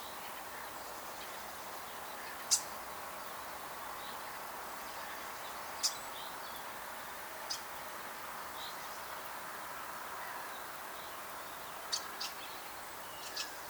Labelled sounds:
Common Starling (Sturnus vulgaris)